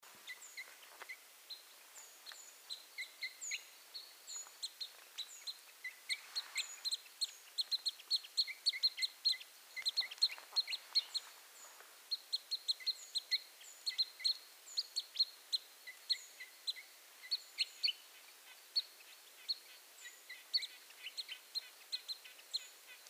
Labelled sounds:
Red Crossbill (Loxia curvirostra)
- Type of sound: call, flight call
- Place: Barfoot Park, Chiricahua Mountains, Cochise County, Arizona, United States
- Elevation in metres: 2500
- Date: 2018-01-14 10:53
- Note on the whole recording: three birds, two females and one male, perched on top of a tall, dead conifer in response to pygmy-owl whistles; giving excitement calls, then increasingly flight calls, but perched the entire time, going silent eventually; Type 4